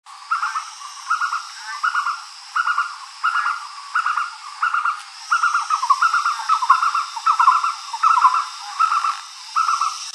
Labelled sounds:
Moustached Barbet (Psilopogon incognitus)
- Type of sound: song
- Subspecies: eurous
- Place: Tambon Pluang, Amphoe Khao Khitchakut, Chang Wat Chanthaburi, Thailand
- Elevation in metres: 1000
- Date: 2018-02-17 15:00